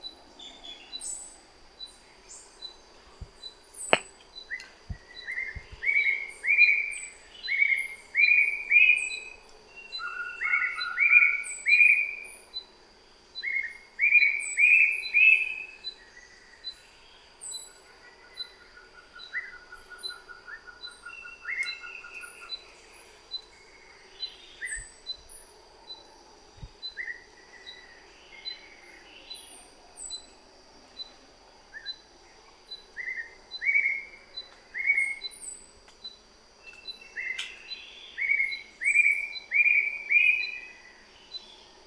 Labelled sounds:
Bright-rumped Attila (Attila spadiceus)
- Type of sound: song